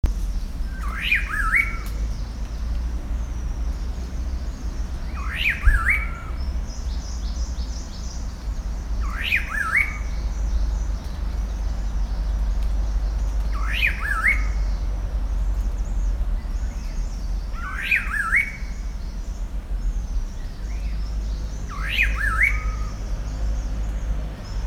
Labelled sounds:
Silver-eared Laughingthrush (Trochalopteron melanostigma)
- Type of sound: song
- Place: Doi Inthanon, Thailand
- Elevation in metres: 2500
- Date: 2019-01-14 07:30